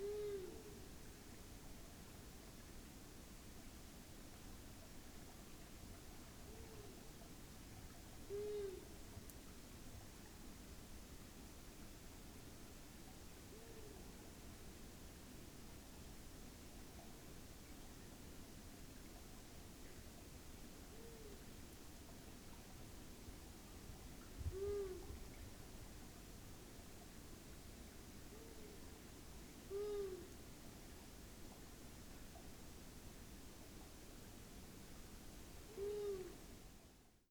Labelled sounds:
Long-eared Owl (Asio otus)